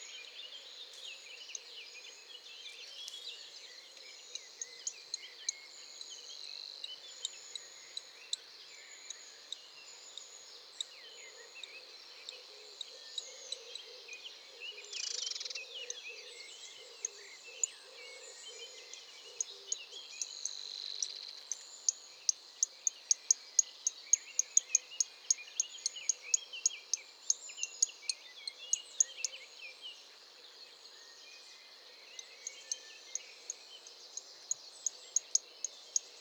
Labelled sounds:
Common Grasshopper Warbler (Locustella naevia)